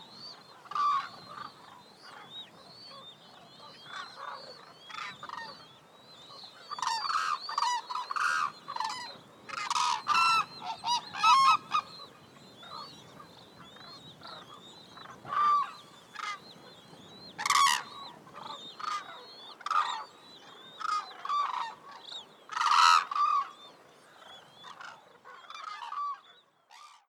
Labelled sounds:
Hooded Crane (Grus monacha)
- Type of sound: call